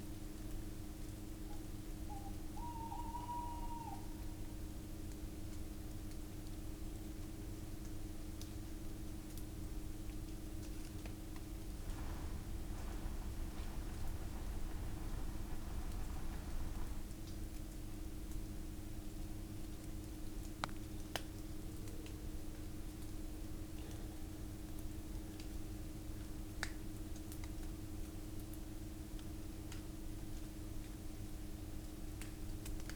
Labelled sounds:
Tawny Owl (Strix aluco)
- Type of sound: call